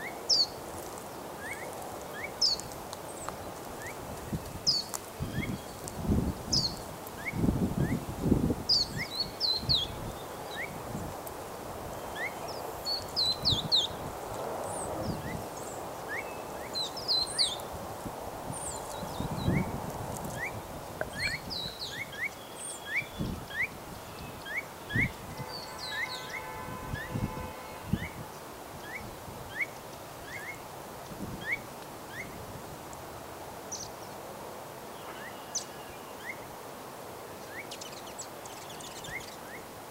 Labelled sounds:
Phainopepla (Phainopepla nitens)